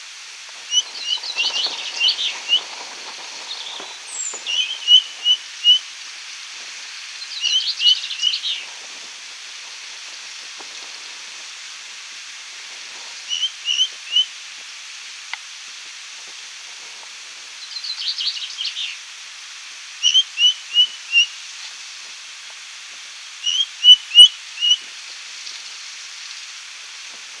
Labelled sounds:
Ring Ouzel (Turdus torquatus)
- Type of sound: song
- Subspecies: torquatus
- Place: Ryedale District, North Yorkshire, England, United Kingdom
- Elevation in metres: 220
- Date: 2016-04-17 11:30